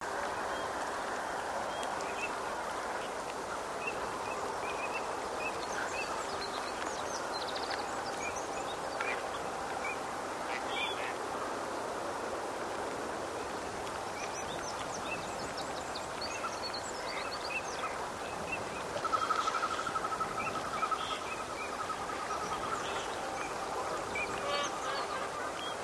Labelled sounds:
Eurasian Teal (Anas crecca)
- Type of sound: call
- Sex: male
- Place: Police, Województwo zachodniopomorskie, Poland
- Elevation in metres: 0
- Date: 2019-03-01 11:30
- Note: on background: 9,0" - Mareca strepera; 10,5" - Mareca strepera; 10,8" - Bucephala clangula; 11,1" - Mareca strepera; 16,4" - Aythya fuligula; 17,8" - Aythya fuligula; 19,0" - Bucephala clangula - male in flight (wings sound); 24,5" Anas crecca - female